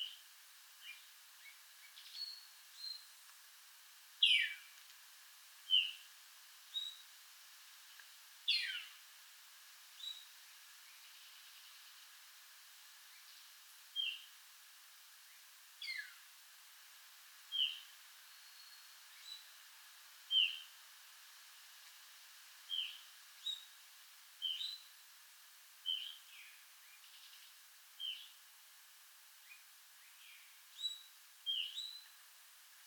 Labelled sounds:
Buff-throated Woodcreeper (Xiphorhynchus guttatus)